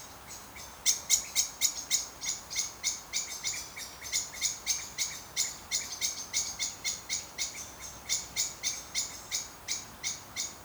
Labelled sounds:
Common Blackbird (Turdus merula)
- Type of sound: call